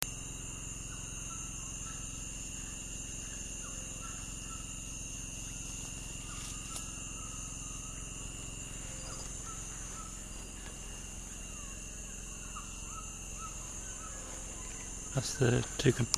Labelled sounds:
White-throated Toucan (Ramphastos tucanus)
- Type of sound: song
- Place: Explorer's Inn, Tambopata, Peru
- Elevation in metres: 350